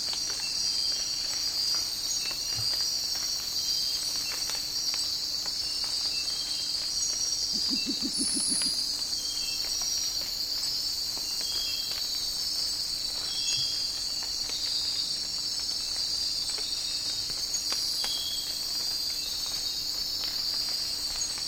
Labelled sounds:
Spectacled Owl (Pulsatrix perspicillata)